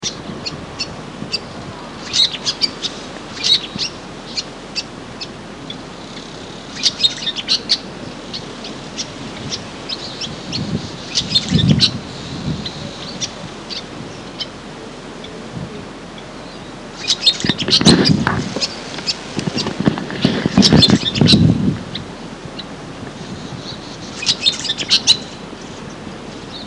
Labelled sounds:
Gurney's Sugarbird (Promerops gurneyi)
- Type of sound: call, song
- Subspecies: gurneyi
- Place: Paardeplaats, Lydenburg, Mpumalanga, South Africa
- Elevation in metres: 1900
- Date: 1991-10-05 14:00
- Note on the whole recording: Males singing from top of Protea roupelliae